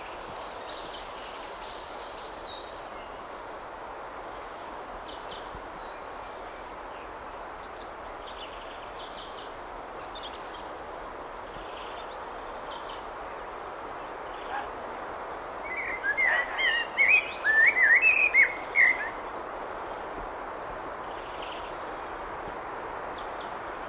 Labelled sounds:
Common Blackbird (Turdus merula)
- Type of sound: song